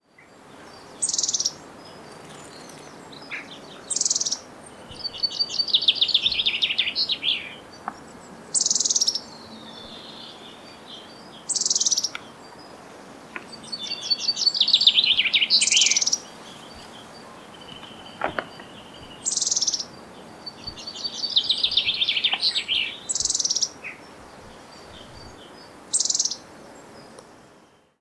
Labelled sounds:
European Serin (Serinus serinus)
- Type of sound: call
- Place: Guerlédan, Côtes-d'Armor, Bretagne, France
- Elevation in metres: 170
- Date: 2021-04-15 11:00